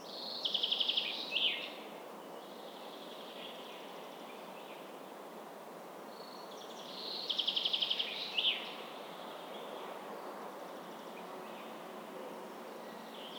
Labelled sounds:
Common Chaffinch (Fringilla coelebs)
- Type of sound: song